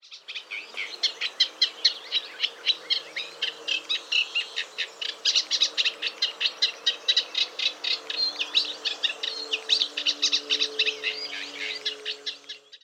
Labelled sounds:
Eurasian Reed Warbler (Acrocephalus scirpaceus)
- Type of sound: song
- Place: Alt Empordà (near Bon Relax), Girona, Catalunya, Spain
- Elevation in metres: 0
- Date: 2022-04-19 15:00